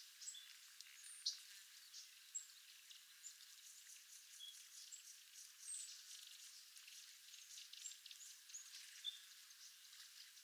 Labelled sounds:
Abert's Towhee (Melozone aberti)
- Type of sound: call